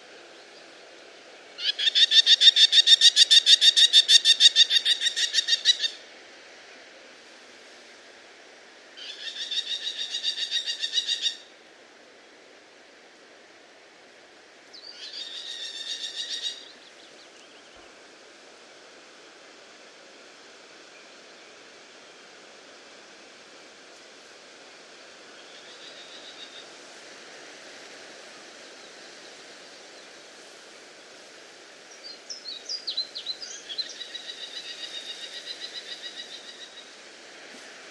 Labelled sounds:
Merlin (Falco columbarius)